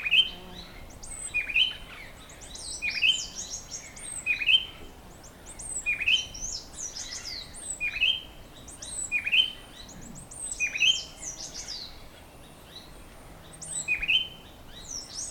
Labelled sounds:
Grey-breasted Wood Wren (Henicorhina leucophrys)